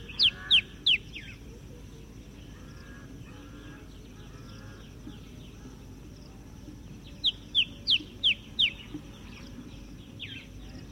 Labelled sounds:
Splendid Sunbird (Cinnyris coccinigastrus)
- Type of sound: song